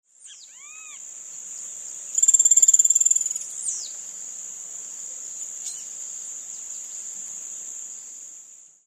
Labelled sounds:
Greyish Piculet (Picumnus granadensis)
- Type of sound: call
- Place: Reserva Natural Cauquitá, Colombia
- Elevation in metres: 1100
- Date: 2019-04-27 07:30